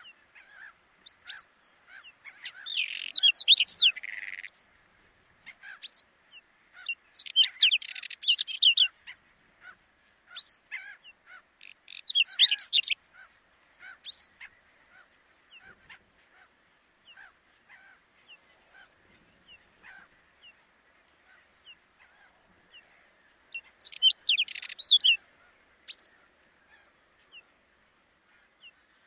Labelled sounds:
Whinchat (Saxicola rubetra)